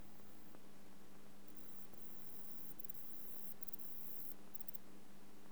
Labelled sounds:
Blackish Meadow Katydid (Conocephalus semivittatus)
- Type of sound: calling song
- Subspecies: semivittatus
- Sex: male
- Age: adult
- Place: New South Wales, Sydney, Australia
- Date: 1983-02-05 19:00
- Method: studio recording
- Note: Filename: cose8215_250.wav; light: position-detection lamp?; tape no.: R83-1; freisitzend, Mikroentfernung 8 cm; im Hintergrund CH4169 (Conocephalus albescens) singend (alternierend)